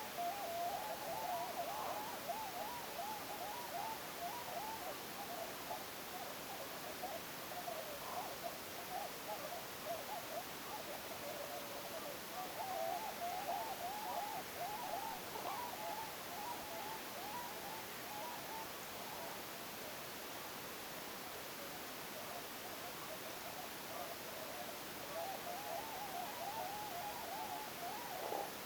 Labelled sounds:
Tundra Swan (Cygnus columbianus)
- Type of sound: song